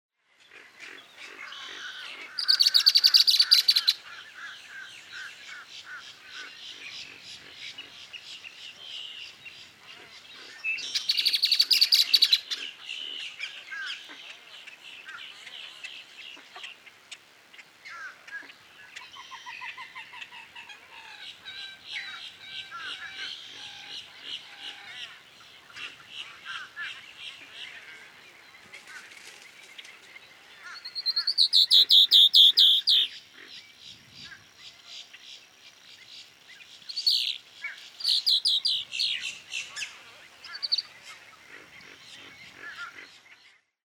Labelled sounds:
Red-winged Blackbird (Agelaius phoeniceus)
- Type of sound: call
- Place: Viera Wetlands, Florida, United States
- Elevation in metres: 10
- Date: 2014-04-20 07:39